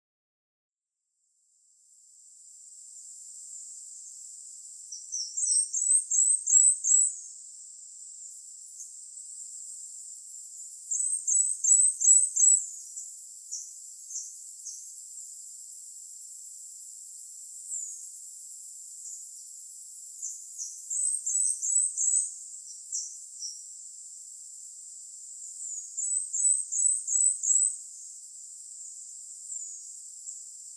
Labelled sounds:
Fawn-breasted Tanager (Pipraeidea melanonota)
- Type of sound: song
- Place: Vereda la Cascada - Cay, Ibagué, Tolima, Colombia
- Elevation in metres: 1600
- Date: 2016-06-13 08:06